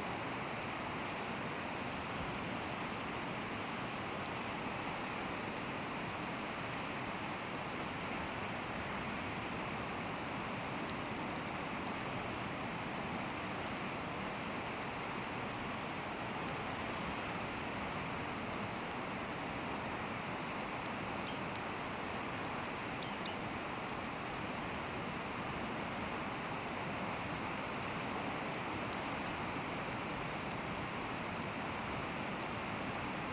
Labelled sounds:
Tree Pipit (Anthus trivialis)